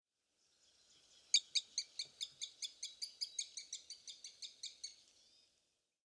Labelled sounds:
Green Sandpiper (Tringa ochropus)
- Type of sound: flight call
- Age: adult
- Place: Flix, La Ribera d'Ebre, Catalunya, Spain
- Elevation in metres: 40
- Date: 2024-03-10 17:10